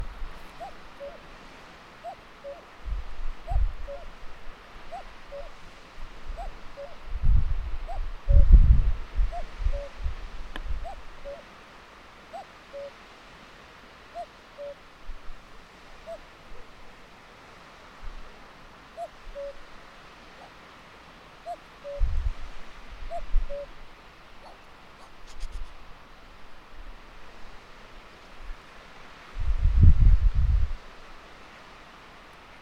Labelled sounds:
Common Cuckoo (Cuculus canorus)
- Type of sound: call, song
- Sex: male
- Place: Kilmory, Isle of Rum, Scotland, United Kingdom
- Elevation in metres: 20
- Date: 2021-05-26 14:26